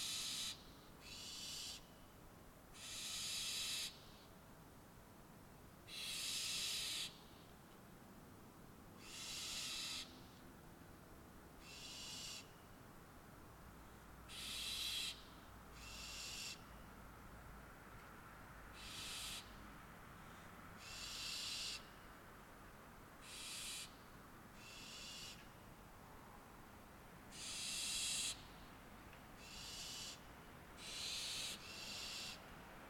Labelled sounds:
Western Barn Owl (Tyto alba)